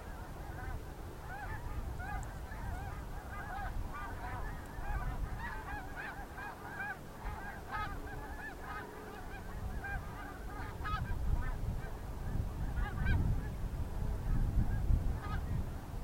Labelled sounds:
Snow Goose (Anser caerulescens)
- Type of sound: flight call